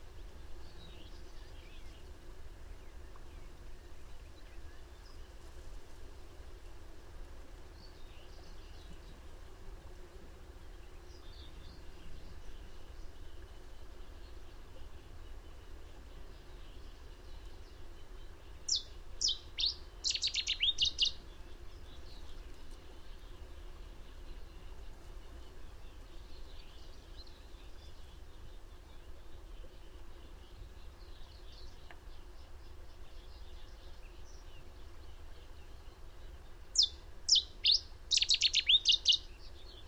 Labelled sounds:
Cetti's Warbler (Cettia cetti)
- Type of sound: song